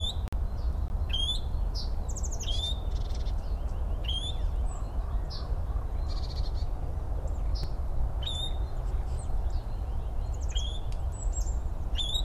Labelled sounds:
Great Grey Shrike (Lanius excubitor)
- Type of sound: call
- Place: Dahme-Spreewald (near Heidesee), Brandenburg, Germany
- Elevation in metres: 40
- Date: 2014-03-12 07:20